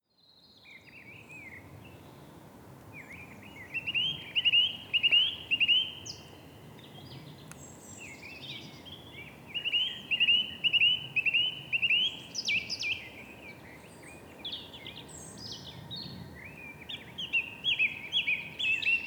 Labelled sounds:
Song Thrush (Turdus philomelos)
- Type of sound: song
- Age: adult
- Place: Naturpark Stromberg-Heuchelberg, Baden-Württemberg, Germany
- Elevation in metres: 280
- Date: 2020-03-01 15:20
- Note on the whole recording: Perched on tall tree at the edge of a Fir forest in mixed and deciduous forest. High-pass filter 75 Hz 48 dB, 400 Hz 6 dB